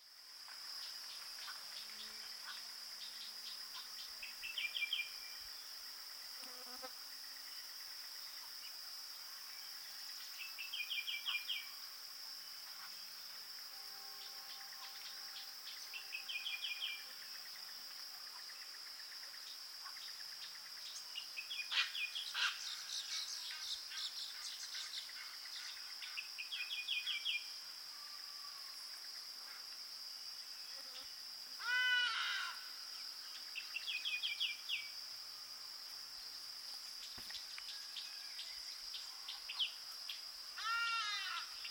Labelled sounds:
African Yellow Warbler (Iduna natalensis)
- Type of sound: call, song
- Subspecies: massaica
- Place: Maruri, Nairobi, Kenya
- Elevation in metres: 1600
- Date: 2015-12-07 18:00